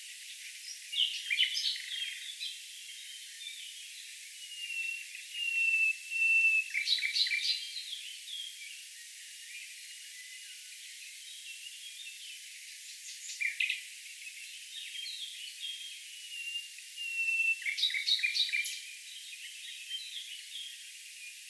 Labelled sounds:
Common Nightingale (Luscinia megarhynchos)
- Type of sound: song